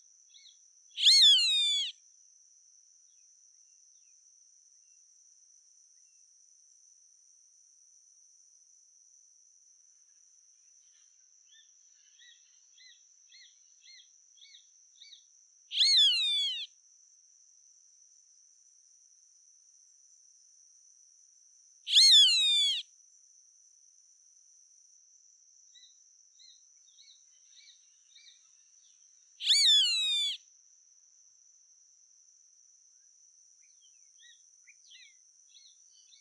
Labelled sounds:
Roadside Hawk (Rupornis magnirostris)
- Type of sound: call